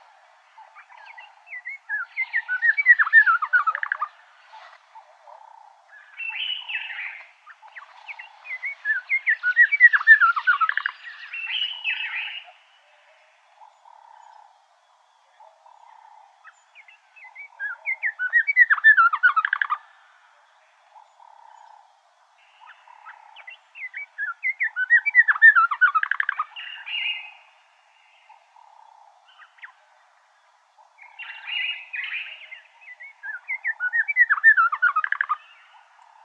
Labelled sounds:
Rockrunner (Achaetops pycnopygius)
- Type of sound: song